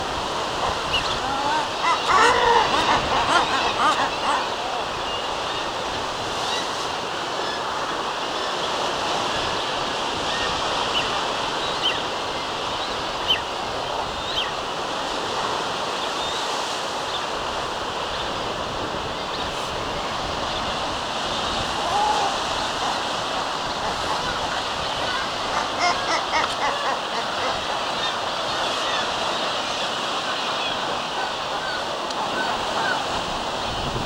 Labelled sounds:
Common Murre (Uria aalge)
- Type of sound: call, song
- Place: Onverdarnes, Iceland
- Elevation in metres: 0
- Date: 2018-07-17 16:00